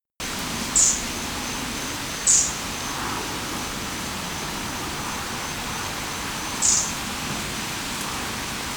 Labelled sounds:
Eurasian Wren (Troglodytes troglodytes)
- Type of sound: call
- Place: Santiago (near Tavira), Tavira, Faro, Portugal
- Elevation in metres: 10
- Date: 2018-09-14 11:56
- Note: Hello everyone I am once again asking for help in identifying this bird. This recording was made on a stream with intense cane fields. Once again I did not see the bird! Thank you